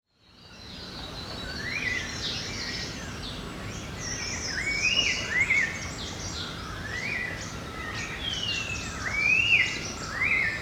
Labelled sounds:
Chestnut-crowned Laughingthrush (Trochalopteron erythrocephalum)
- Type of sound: song
- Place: Shivapuri National Park, Kathmandu, Bagmati Province, Nepal
- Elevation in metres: 2400
- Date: 2023-03-14 07:30